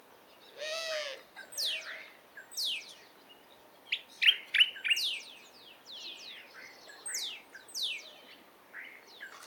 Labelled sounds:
Common Bulbul (Pycnonotus barbatus)
- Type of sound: call, song
- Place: Campo de Gibraltar (near Tarifa), Cádiz, Andalucía, Spain
- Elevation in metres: 20
- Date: 2020-09-20 08:15